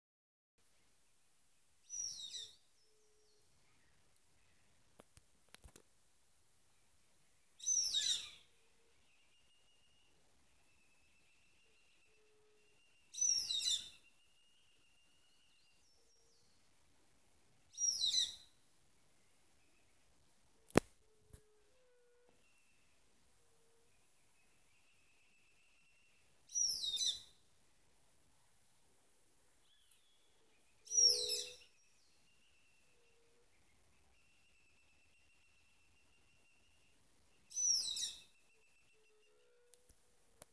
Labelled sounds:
White-rumped Hawk (Parabuteo leucorrhous)
- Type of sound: song
- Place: Laurentino, Santa Catarina, Brazil
- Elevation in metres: 600
- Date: 2018-11-16 08:34
- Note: Em reflorestamento de Pinus elliottii